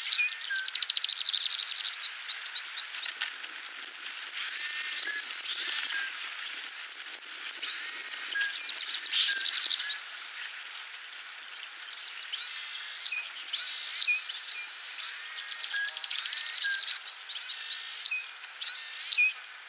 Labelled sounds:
Greenish Yellow Finch (Sicalis olivascens)
- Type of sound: song